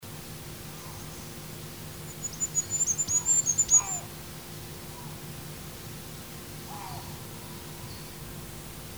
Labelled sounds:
Goldcrest (Regulus regulus)
- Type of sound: song
- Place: Denmark Samsø, Denmark
- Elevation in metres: 15
- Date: 1983-04-22